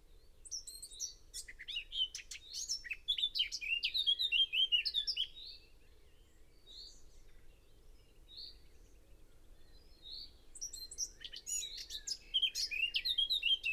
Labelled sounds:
Eurasian Blackcap (Sylvia atricapilla)
- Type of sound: song